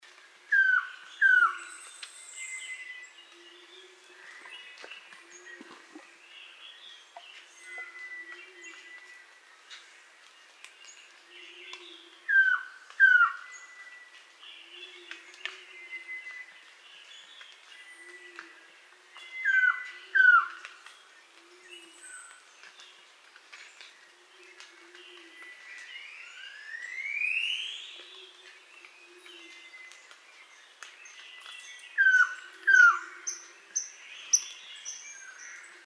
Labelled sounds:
Collared Trogon (Trogon collaris)
- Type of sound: song
- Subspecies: puella
- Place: Campamento El Triunfo, Chiapas, Mexico
- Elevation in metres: 1900
- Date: 2015-03-26 07:28